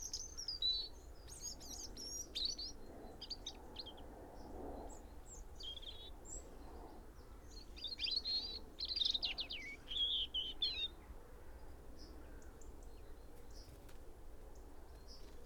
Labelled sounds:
European Robin (Erithacus rubecula)
- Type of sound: song
- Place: Ryedale District (near Helperthorpe), North Yorkshire, England, United Kingdom
- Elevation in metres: 80
- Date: 2017-09-10 07:34